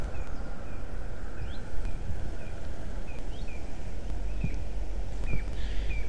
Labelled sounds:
Eurasian Dotterel (Charadrius morinellus)
- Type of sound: flight call
- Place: Carolles, Manche, Normandie, France
- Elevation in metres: 70
- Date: 2022-09-11 09:00